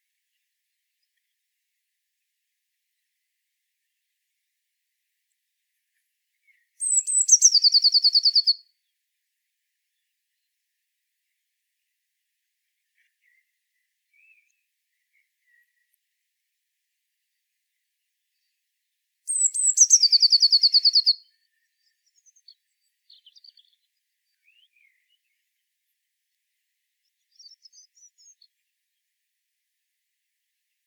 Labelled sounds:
Eurasian Blue Tit (Cyanistes caeruleus)
- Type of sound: song